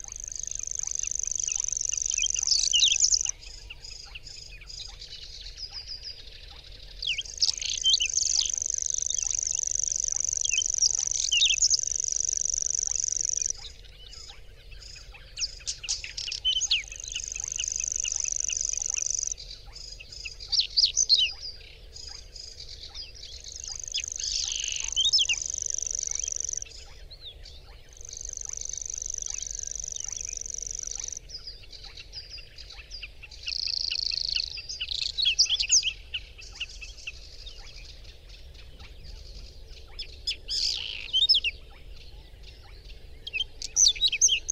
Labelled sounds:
Whinchat (Saxicola rubetra)
- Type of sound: song